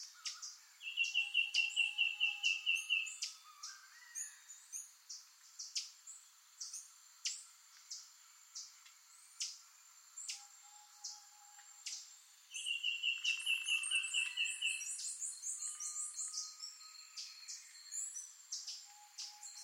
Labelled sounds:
Paradise Tanager (Tangara chilensis)
- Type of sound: call
- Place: Allpahuayo-Mishana Reserve, Loreto, Peru
- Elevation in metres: 130
- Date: 2015-05-29 08:00